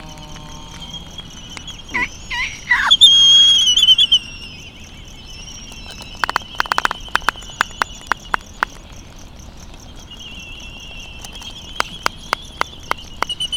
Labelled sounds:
Laysan Albatross (Phoebastria immutabilis)